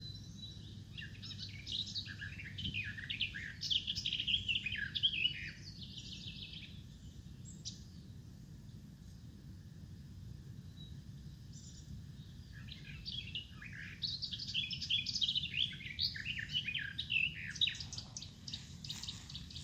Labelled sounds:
Garden Warbler (Sylvia borin)
- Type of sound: song
- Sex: male
- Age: adult
- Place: Östanå färjeläge, Österåker Municipality, Stockholms län, Sweden
- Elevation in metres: 10
- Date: 2023-06-13 06:45